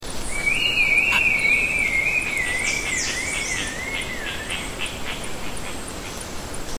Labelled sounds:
Rufous-browed Peppershrike (Cyclarhis gujanensis)
- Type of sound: call
- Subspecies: cearensis
- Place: Paragominas, PA, Brazil, Bacia 369
- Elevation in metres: 369
- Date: 2010-10-07 09:22